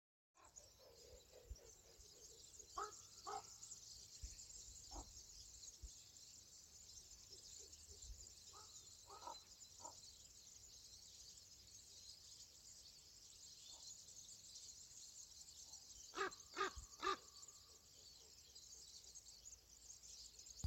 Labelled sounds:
Northern Raven (Corvus corax)
- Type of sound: alarm call, flight call
- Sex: female, male
- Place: Cotronei, Provincia di Cosenza, Calabria, Italy
- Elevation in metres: 1100
- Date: 2021-02-20 09:00